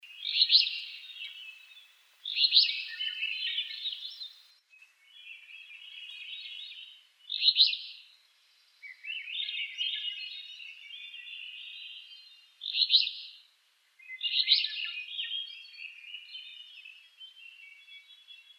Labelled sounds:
Alder Flycatcher (Empidonax alnorum)
- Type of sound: dawn song, song
- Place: Meziadin Lake Provincial Park, British Columbia, Canada
- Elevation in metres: 260
- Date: 2014-06-25 03:40
- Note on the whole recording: 1st recording of this individual's dawn song (which sounds much like day song)